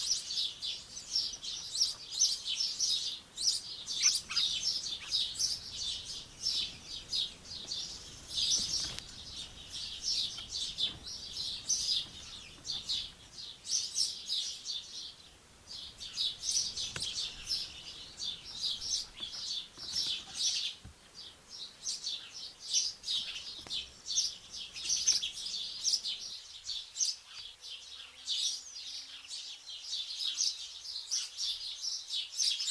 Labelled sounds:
House Sparrow (Passer domesticus)